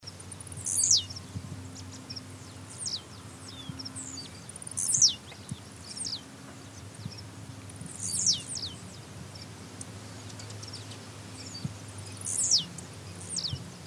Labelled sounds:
Blue-black Grassquit (Volatinia jacarina)
- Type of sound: song
- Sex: male
- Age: adult
- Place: Patrocínio, Minas Gerais State, Brazil
- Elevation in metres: 950
- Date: 2022-03-29 09:00